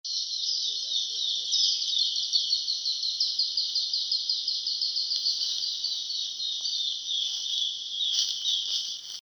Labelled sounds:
Coiba Spinetail (Cranioleuca dissita)
- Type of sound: song
- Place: Isla Coiba, Panama
- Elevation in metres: 10
- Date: 2014-03-01
- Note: Amplified recording. Noisy background